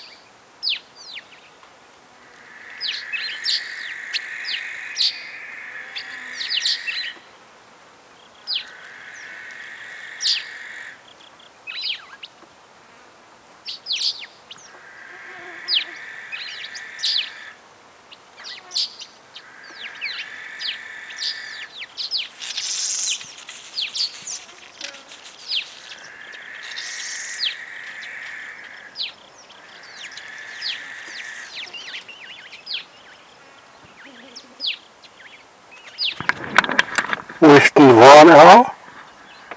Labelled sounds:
Western Barn Owl (Tyto alba)
- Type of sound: call